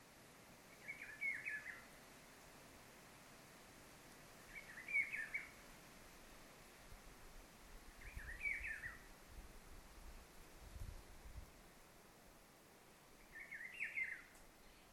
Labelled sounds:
Rufous-browed Peppershrike (Cyclarhis gujanensis)
- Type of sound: song
- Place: Alta Cima, El Cielo, Tamaulipas, Mexico
- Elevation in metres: 1165
- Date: 2010-05-02 10:20